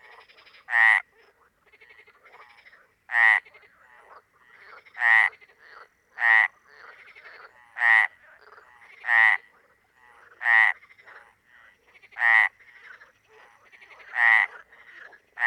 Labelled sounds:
Mediterranean Tree Frog (Hyla meridionalis)
- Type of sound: advertisement call